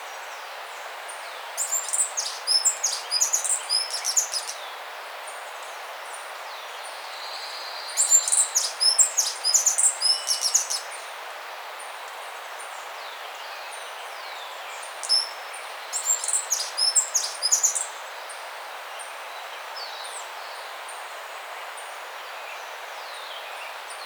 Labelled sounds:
Andean Emerald (Uranomitra franciae)
- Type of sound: song
- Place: Ukuku Rural Lodge, Juntas, Ibague, Tolima, Colombia @ (4.5585, -75.3275), Colombia
- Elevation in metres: 1900
- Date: 2020-08-18 07:00